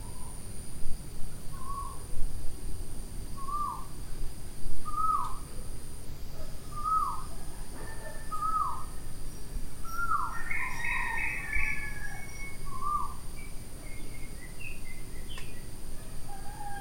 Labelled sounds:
Asian Koel (Eudynamys scolopaceus)
- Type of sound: call
- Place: Luzon; Laguna Province; Mt. Makiling Forest Reserve, Philippines
- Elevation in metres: 120
- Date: 2016-03-14 06:00